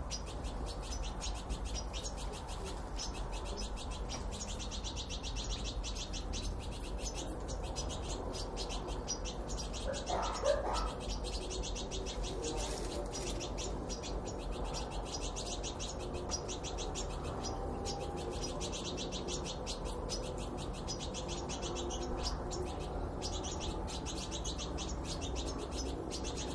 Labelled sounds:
European Goldfinch (Carduelis carduelis)